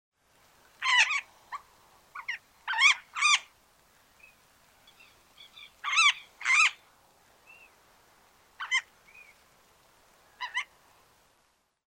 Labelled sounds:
Austral Parakeet (Enicognathus ferrugineus)
- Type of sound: call
- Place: Parque Nacional Lanin (Lago Quillen)_Neuquen, Argentina
- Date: 2004-02-02